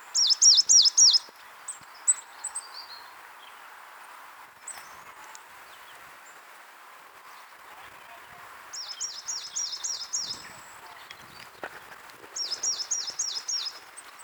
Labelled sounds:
Coal Tit (Periparus ater)